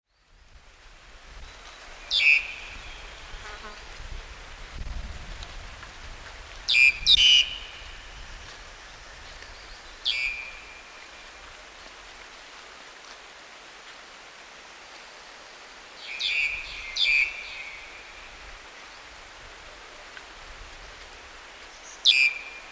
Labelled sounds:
Black-collared Starling (Gracupica nigricollis)
- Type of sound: song
- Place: Tmat Boey, Preah Vihear Province, Cambodia
- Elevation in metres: 100